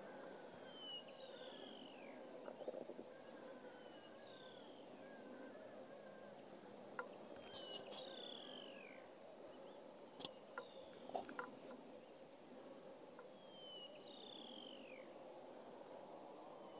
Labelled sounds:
African Rock Pipit (Anthus crenatus)
- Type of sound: song